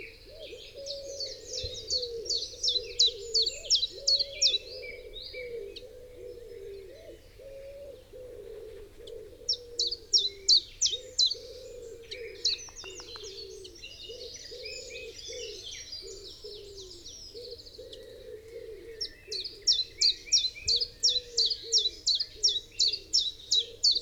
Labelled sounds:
Common Chiffchaff (Phylloscopus collybita)
- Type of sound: song